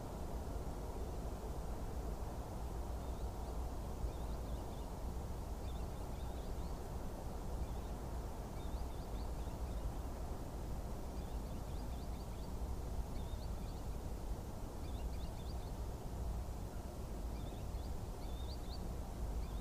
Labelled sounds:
Green Sandpiper (Tringa ochropus)
- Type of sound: nocturnal flight call
- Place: Saint-Avertin, Indre-et-Loire, Centre-Val de Loire, France
- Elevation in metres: 80
- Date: 2020-07-08 04:34